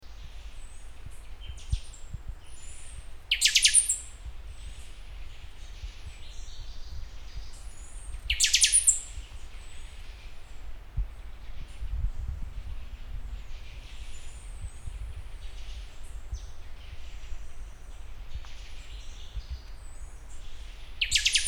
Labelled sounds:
Buffy-fronted Seedeater (Sporophila frontalis)
- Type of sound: song
- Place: Cachoeira do Macuco, Rio do Julio, Schroeder, Santa Catarina, Brazil
- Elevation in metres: 429
- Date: 2012-07-22 12:03